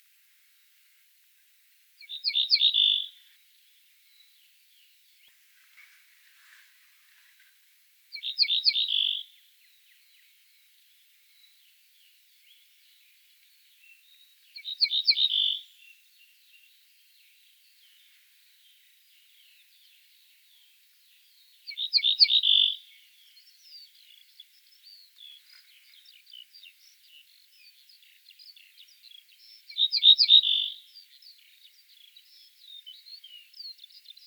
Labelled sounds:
Ortolan Bunting (Emberiza hortulana)
- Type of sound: song
- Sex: male
- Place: Izvoarele, Comuna Izvoarele, Județul Tulcea, Romania
- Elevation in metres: 170
- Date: 2014-05-04 18:00